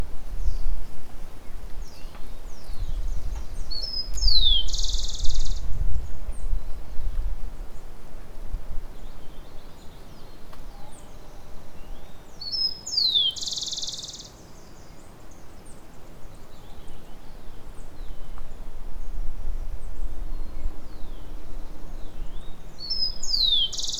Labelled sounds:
Rufous-collared Sparrow (Zonotrichia capensis)
- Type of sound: song
- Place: Reserva San Rafael, Vereda La Aguadita, Fusafasugá, Cundinamarca, Colombia
- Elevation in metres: 2000
- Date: 2015-05-09 13:57